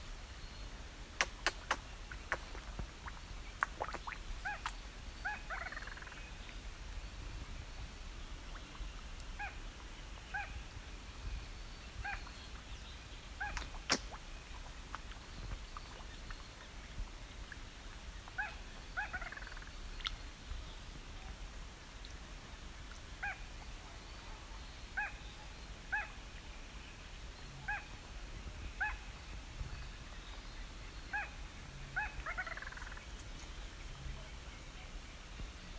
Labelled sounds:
Little Crake (Zapornia parva)
- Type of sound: song